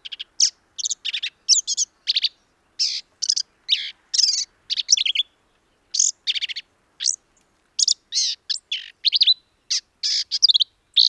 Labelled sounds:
Black-capped Vireo (Vireo atricapilla)
- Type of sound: song